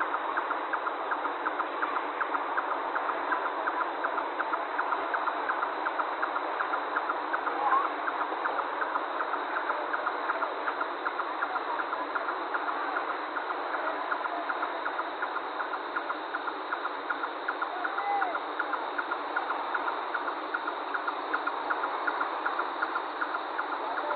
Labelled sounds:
Red-necked Nightjar (Caprimulgus ruficollis)
- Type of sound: song